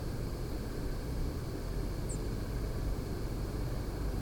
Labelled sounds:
Savannah Sparrow (Passerculus sandwichensis)
- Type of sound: nocturnal flight call
- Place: Cavan-Monaghan (near Millbrook), Peterborough County, Ontario, Canada
- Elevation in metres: 240
- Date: 2021-08-15 00:30